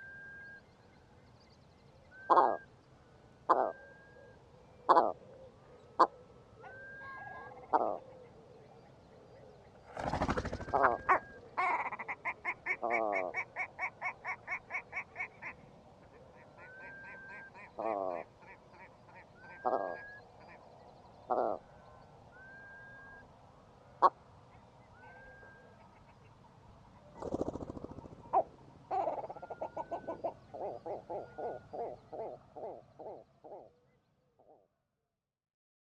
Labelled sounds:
Willow Ptarmigan (Lagopus lagopus)
- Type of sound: call